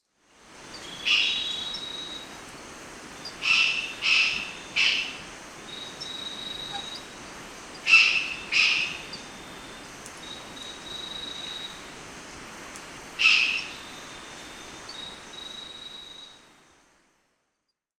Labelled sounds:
Hodgson's Frogmouth (Batrachostomus hodgsoni)
- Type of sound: call
- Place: Doi Pha Hom Pok National Park (Doi Lang East), Thailand
- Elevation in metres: 1800
- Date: 2016-03-05 20:30